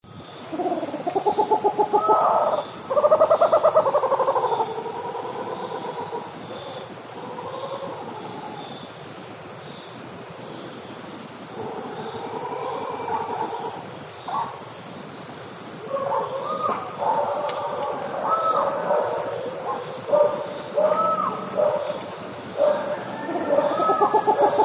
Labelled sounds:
Pacific Screech Owl (Megascops cooperi)
- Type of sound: song
- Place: Intermezzo del Bosque, Nicaragua
- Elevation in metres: 450
- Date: 2004-10-15 05:00